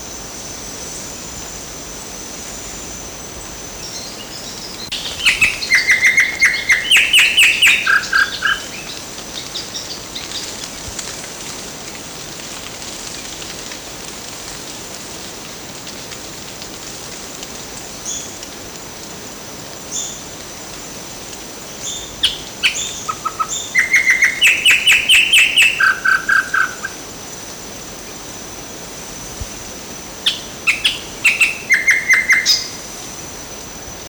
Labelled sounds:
Rennell Whistler (Pachycephala feminina)
- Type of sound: song